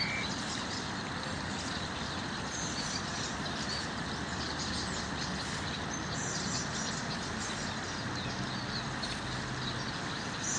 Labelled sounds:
Eurasian Reed Warbler (Acrocephalus scirpaceus)
- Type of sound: song